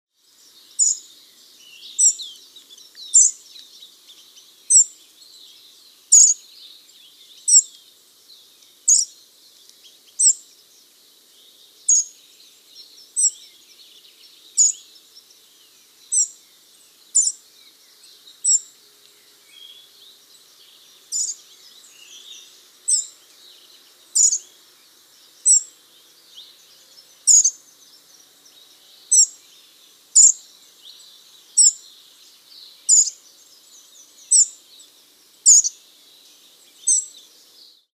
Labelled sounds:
African Dusky Flycatcher (Muscicapa adusta)
- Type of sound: song
- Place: Kirstenbosch Botanical Garden, Cape Town, Western Cape, South Africa
- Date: 2017-10-02 07:00